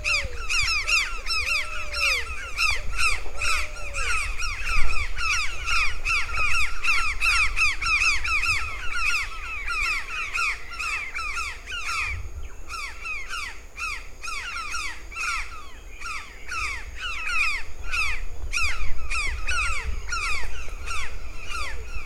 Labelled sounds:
Azure Jay (Cyanocorax caeruleus)
- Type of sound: song